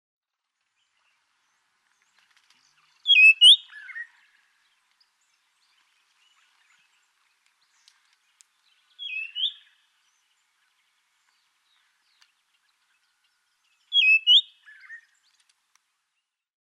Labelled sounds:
Spotted Palm Thrush (Cichladusa guttata)
- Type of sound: song
- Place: Negele - Yabello road, Ethiopia
- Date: 2015-12-14 15:30